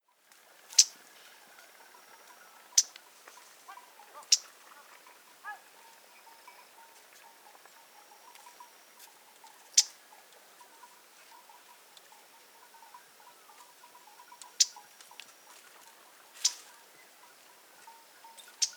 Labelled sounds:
Cetti's Warbler (Cettia cetti)
- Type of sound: call
- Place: Alagol, Golestan Province, Iran
- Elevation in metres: 0
- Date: 2019-11-26 15:00
- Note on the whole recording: I said "Acrocephalus" at the end of the recording but now my ears tell me "Cettia"... So take it with a grain of salt! High-pass filtered (1250Hz, 6dB)